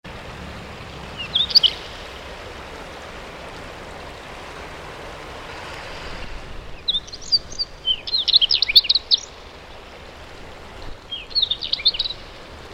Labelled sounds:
Northern Wheatear (Oenanthe oenanthe)
- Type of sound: song
- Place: Valfurva, Provincia di Sondrio, Lombardia, Italy
- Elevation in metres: 2600
- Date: 2016-06-23 15:01